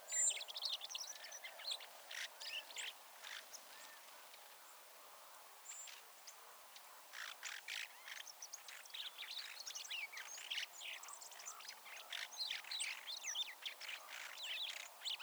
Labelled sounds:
Lark Sparrow (Chondestes grammacus)
- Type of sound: song